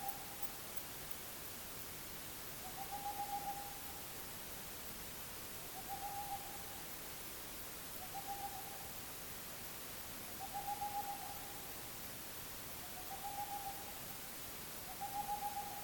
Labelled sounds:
Boreal Owl (Aegolius funereus)
- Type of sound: song